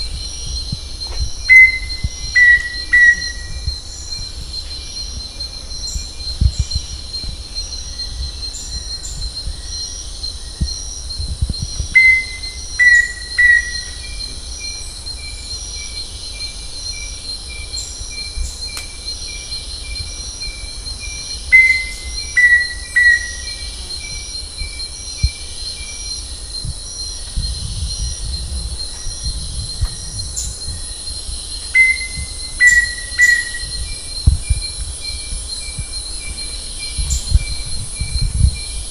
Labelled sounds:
Black-faced Antthrush (Formicarius analis)
- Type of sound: song